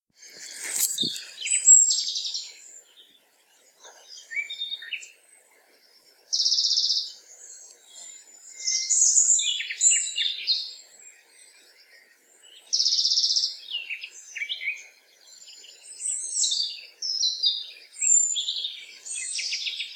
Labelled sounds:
Eastern Bonelli's Warbler (Phylloscopus orientalis)
- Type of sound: song
- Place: Lesvos, Northern Aegean, Egeo, Greece
- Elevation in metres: 500
- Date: 2013-05-01 13:07